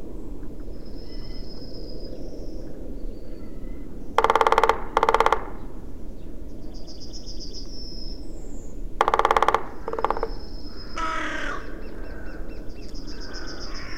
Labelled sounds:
Lesser Spotted Woodpecker (Dryobates minor)
- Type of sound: drumming